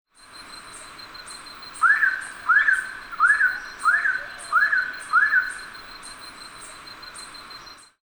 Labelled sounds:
Rufous-breasted Wood Quail (Odontophorus speciosus)
- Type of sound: song
- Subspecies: soderstromii
- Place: Wildsumaco, 5km NW Guagua Sumaco, Napo, Ecuador
- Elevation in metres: 1450
- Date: 2011-02-09 8:15
- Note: Natural vocalization, one individual